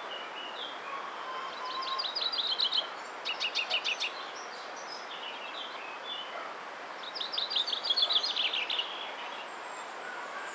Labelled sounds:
Common Chaffinch (Fringilla coelebs)
- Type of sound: song